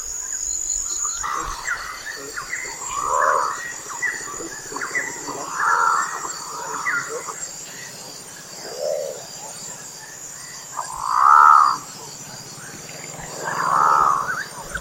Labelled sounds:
Elegant Imperial Pigeon (Ducula concinna)
- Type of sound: call